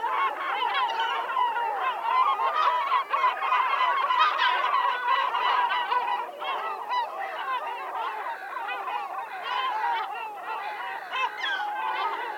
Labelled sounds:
Yellow-legged Gull (Larus michahellis)
- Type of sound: flight call
- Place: Chablais de Cudrefin, VD, Switzerland
- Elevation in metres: 420
- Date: 2021-03-25 17:30
- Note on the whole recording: Group of about 60 flying birds, various calls of adult an immature birds (all age classes), same as XC632084